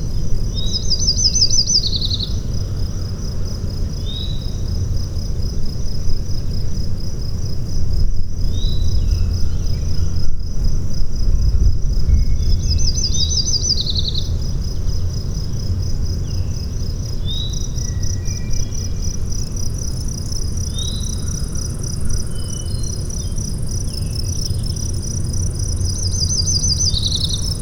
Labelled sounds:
Myrtle Warbler (Setophaga coronata)
- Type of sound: song